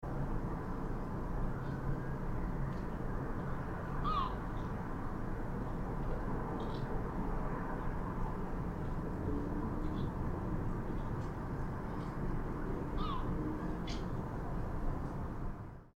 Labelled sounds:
Eurasian Bittern (Botaurus stellaris)
- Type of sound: nocturnal flight call
- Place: Pihlajamäki, Helsinki, Uusimaa, Finland
- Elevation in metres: 40
- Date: 2021-08-30 22:01